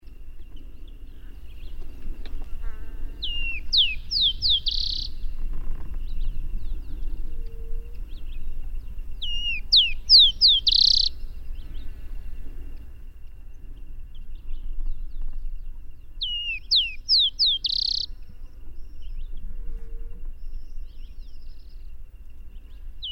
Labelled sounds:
Rufous-collared Sparrow (Zonotrichia capensis)
- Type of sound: song
- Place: Serra dos Carajás. Road to Salobo, Brazil
- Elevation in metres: 700
- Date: 2005-10-27 12:53
- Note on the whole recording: On bush in 'canga' (cerrado-like vegetation on outcrops of iron ore), surrounded by terra firme forest